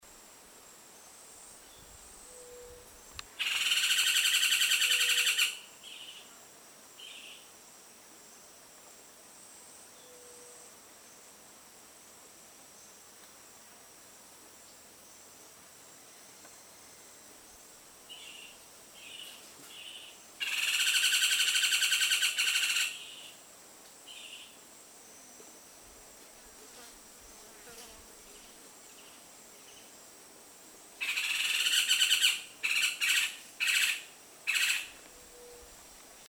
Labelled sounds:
Yellow-tufted Woodpecker (Melanerpes cruentatus)
- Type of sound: call
- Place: Caño Lagunilla - Morelia, Caquetá, Colombia
- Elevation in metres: 240
- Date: 2021-01-16 10:00